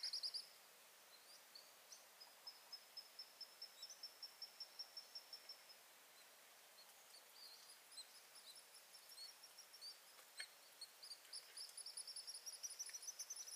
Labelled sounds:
Pigeon Guillemot (Cepphus columba)